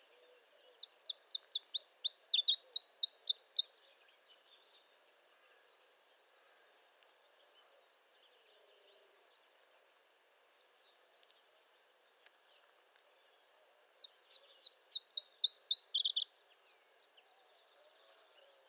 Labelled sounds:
Iberian Chiffchaff (Phylloscopus ibericus)
- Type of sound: song